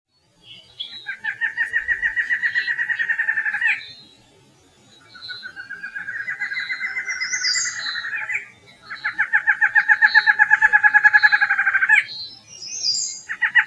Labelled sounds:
Barred Antshrike (Thamnophilus doliatus)
- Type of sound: song
- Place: Santa Rosa National Park, Costa Rica